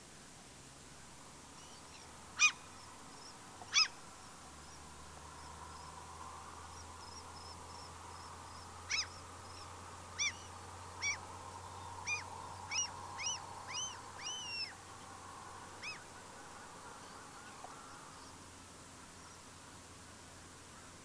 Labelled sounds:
Common Gull (Larus canus)
- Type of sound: call
- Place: Ballycotton, County Cork, Ireland
- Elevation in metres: 0
- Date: 2022-07-31 02:00